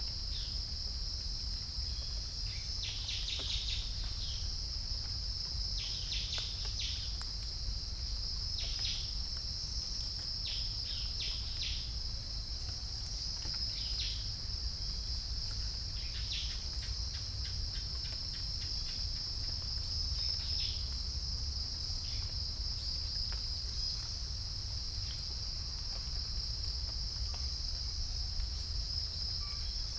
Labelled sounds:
Bar-winged Prinia (Prinia familiaris)
- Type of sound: song
- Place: EFFORTS project, Sumatra, Oil palm plots, Jambi, Indonesia
- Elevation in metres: 70
- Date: 2017-09-01 08:00